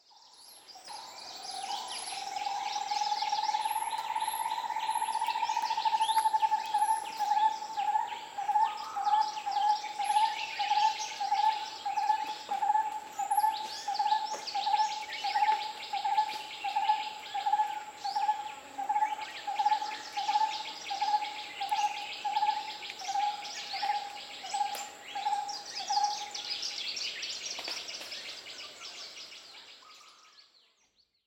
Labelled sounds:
Brown-headed Barbet (Psilopogon zeylanicus)
- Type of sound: song
- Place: Bardia National Park, Bheri, Mid-Western Region, Nepal
- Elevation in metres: 160
- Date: 2013-01-08 09:30